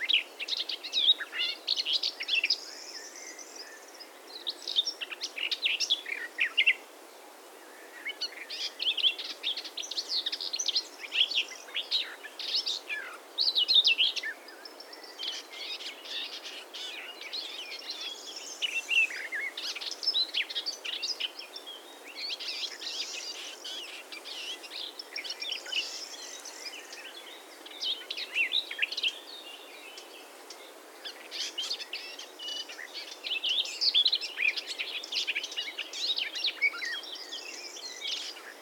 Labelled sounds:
Garden Warbler (Sylvia borin)
- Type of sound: song